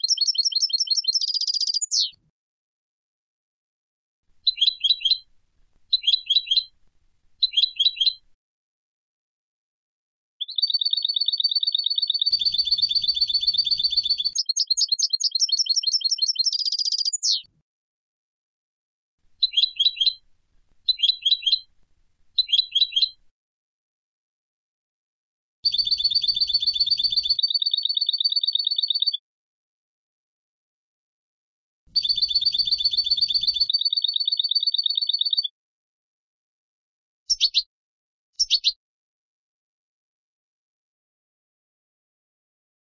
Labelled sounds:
European Goldfinch (Carduelis carduelis)
- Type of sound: song